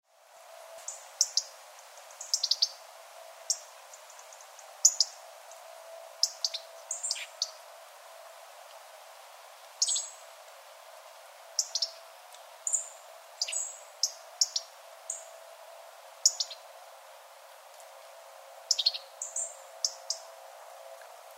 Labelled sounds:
European Robin (Erithacus rubecula)
- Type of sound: call
- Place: Beukenlaantje, Meijendel, Wassenaar, ZH, Netherlands
- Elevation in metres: 3
- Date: 2011-10-03 10:15
- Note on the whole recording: Calls with fragment(s) of song